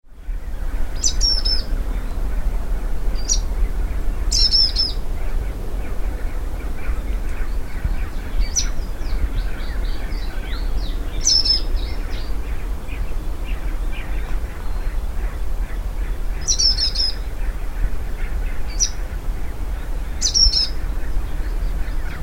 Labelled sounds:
Ochraceous-breasted Flycatcher (Nephelomyias ochraceiventris)
- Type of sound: dawn song
- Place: Pacoyan Property, Carpish Mountains, Peru
- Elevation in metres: 2750
- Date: 2009-10-25 5:40
- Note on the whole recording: Distant traffic noise